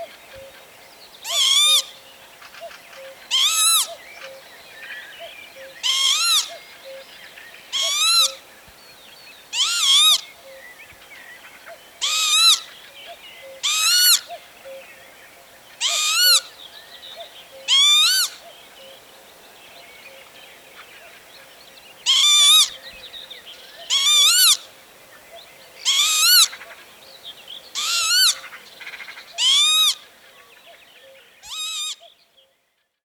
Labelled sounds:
Northern Lapwing (Vanellus vanellus)
- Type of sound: alarm call